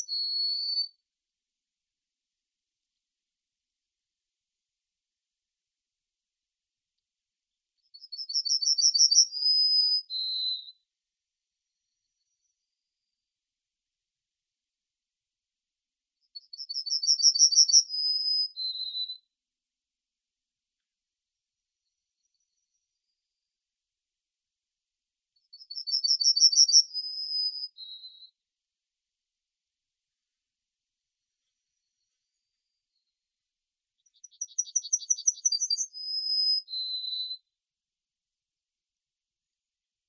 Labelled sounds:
Yellowhammer (Emberiza citrinella)
- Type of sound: song